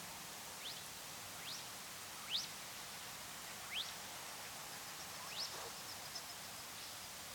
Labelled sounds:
Mandarin Duck (Aix galericulata)
- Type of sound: nocturnal flight call
- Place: Raizeux, Yvelines, Île-de-France, France
- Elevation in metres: 130
- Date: 2022-04-21 02:30